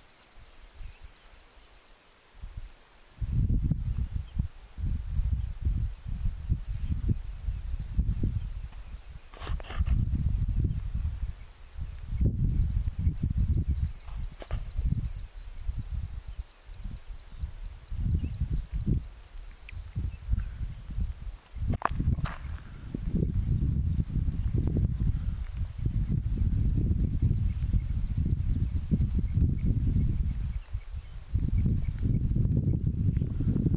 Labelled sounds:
Rufous-eared Warbler (Malcorus pectoralis)
- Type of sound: call